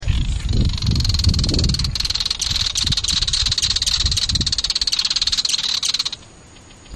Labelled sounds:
Curve-billed Reedhaunter (Limnornis curvirostris)
- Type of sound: duet, song
- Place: Banhado do Maçarico region, Rio Grande, Rio Grande do Sul, Brazil
- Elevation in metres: 2
- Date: 2012-02-07 12:00
- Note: After playback; in bulrush-sawgrass marsh